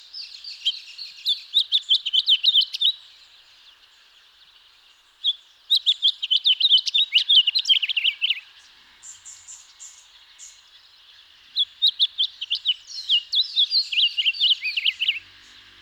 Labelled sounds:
House Finch (Haemorhous mexicanus)
- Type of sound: song
- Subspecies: roseipectus
- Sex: male
- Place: MEX, Oax, oaxaca Jardin Botanico, Mexico
- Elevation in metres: 1600
- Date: 2020-03-29 06:30
- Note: wildtronics mono amplified Tascam DR05 Audacity, normalized -10db aufilter a single bird singing on top on Santo Domingo